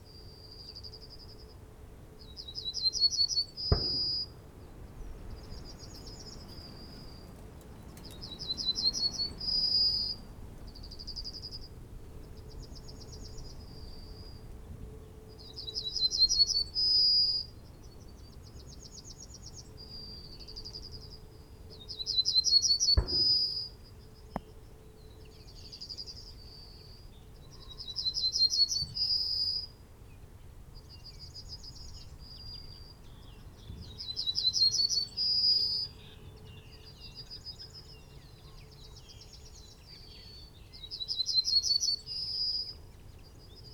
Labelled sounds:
Yellowhammer (Emberiza citrinella)
- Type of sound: song